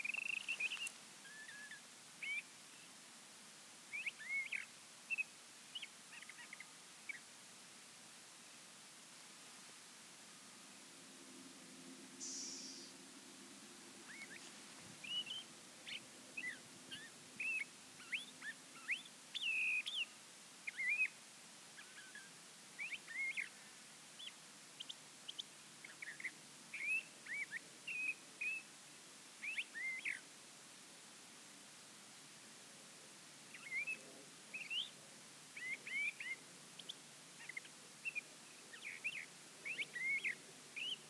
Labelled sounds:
LeConte's Thrasher (Toxostoma lecontei)
- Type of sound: song